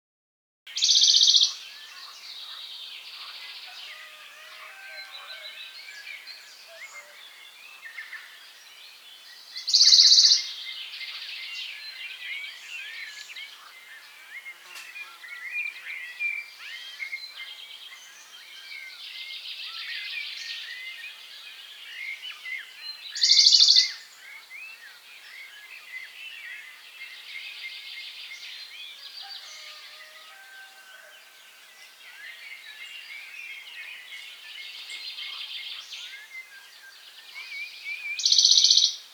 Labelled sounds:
Western Bonelli's Warbler (Phylloscopus bonelli)
- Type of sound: song
- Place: Eppan, Bozen, Trentino-Alto Adige, Italy
- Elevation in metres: 550
- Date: 2012-06-03 06:02
- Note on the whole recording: in a wood between vineyards above San Michele, near the so-called "Eislöcher". The bird sang at eye level in trees of a slope and so it was good to watch